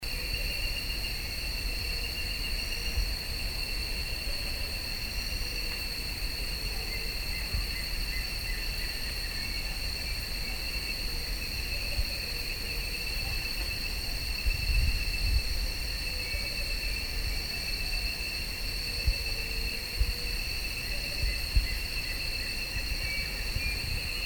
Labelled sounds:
Pavonine Cuckoo (Dromococcyx pavoninus)
- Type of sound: song
- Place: Yacutinga Lodge, Andresito, Misiones, Argentina
- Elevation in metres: 400
- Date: 2003-03-18 06:27
- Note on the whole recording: Distant bird